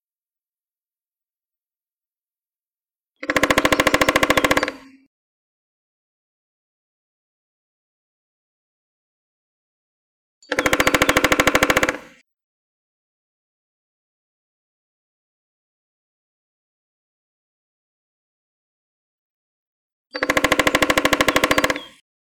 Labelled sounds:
Eurasian Three-toed Woodpecker (Picoides tridactylus)
- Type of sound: drumming